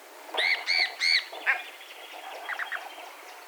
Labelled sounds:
Abyssinian Scimitarbill (Rhinopomastus minor)
- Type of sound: call
- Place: Sajiloni (near Kajiado), Central, Kajiado County, Kenya
- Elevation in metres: 1700
- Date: 2022-04-18 10:00